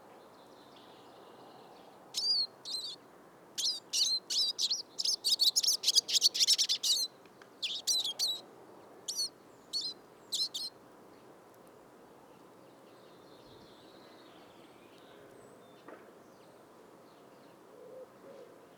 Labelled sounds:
Eurasian Siskin (Spinus spinus)
- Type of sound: song